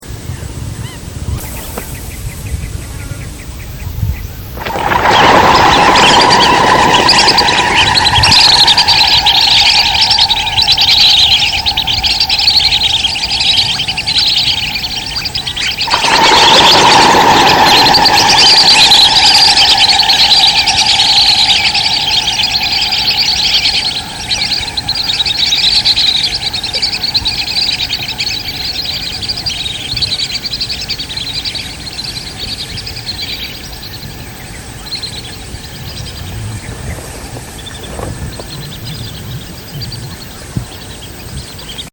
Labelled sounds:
Wandering Whistling Duck (Dendrocygna arcuata)
- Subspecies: arcuata
- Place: Pematanggadung, West Kalimantan, Borneo, Indonesia
- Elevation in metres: 10
- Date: 2008-12-03 9:47
- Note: two parties flushed